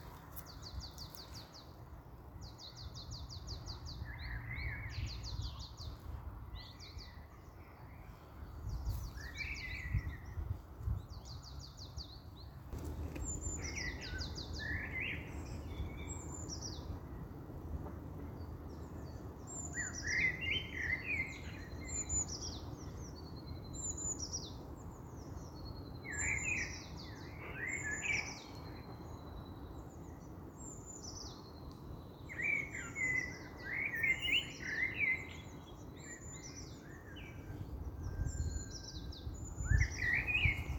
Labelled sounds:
Eurasian Blue Tit (Cyanistes caeruleus)
- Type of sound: call, song
- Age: adult
- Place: Stiens, Leeuwarden, Friesland, Netherlands
- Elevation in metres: 0
- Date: 2021-04-16 19:18